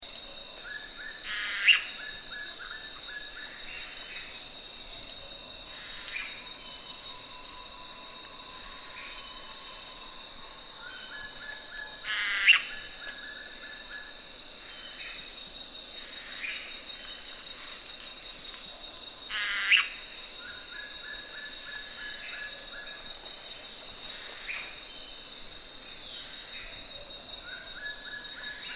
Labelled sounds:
White-crowned Manakin (Pseudopipra pipra)
- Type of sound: song
- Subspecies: coracina
- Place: Wildsumaco, 5km NW Guagua Sumaco, Napo, Ecuador
- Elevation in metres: 1350
- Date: 2011-01-27 08:30
- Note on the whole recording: natural vocalization; song of the foothills vocal type in Ecuador, from a few birds at a small lek